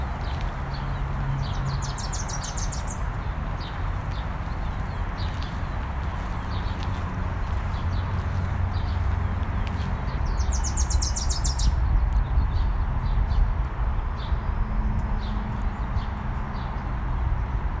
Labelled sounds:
Wilson's Warbler (Cardellina pusilla)
- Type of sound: song
- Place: Lewis MacAdams Riverfront Park (formerly Marsh Park) (near Los Angeles), Los Angeles County, California, United States
- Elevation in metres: 110
- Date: 2023-03-31 08:30